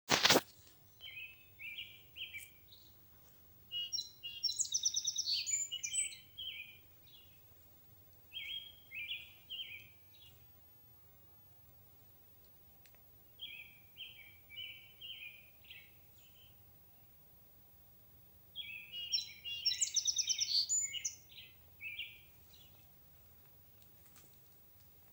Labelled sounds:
Song Sparrow (Melospiza melodia)
- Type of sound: song
- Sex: male
- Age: adult
- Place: Selwyn (near Ennismore), Peterborough County, Ontario, Canada
- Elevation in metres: 260
- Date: 2020-04-03 09:30
- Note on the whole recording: In some trees near river, started a new song type right after I ended recording